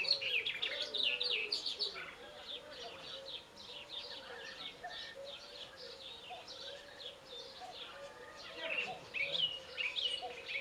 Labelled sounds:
Song Thrush (Turdus philomelos)
- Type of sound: song